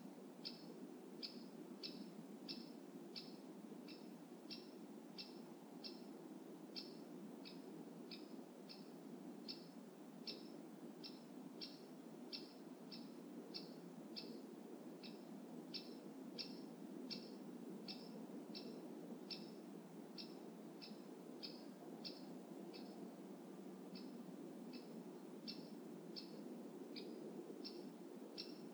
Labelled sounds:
Great Spotted Woodpecker (Dendrocopos major)
- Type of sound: alarm call